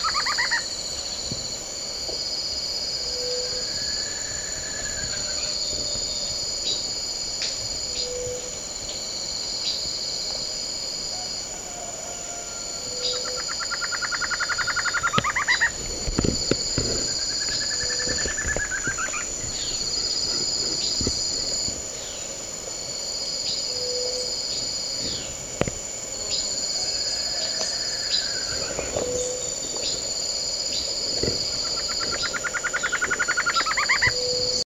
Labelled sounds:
Amazonian Antshrike (Thamnophilus amazonicus)
- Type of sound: song